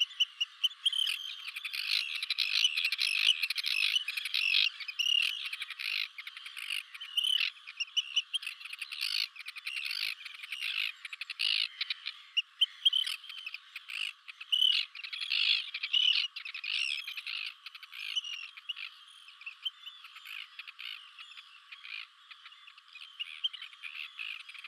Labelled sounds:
Arctic Tern (Sterna paradisaea)
- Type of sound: call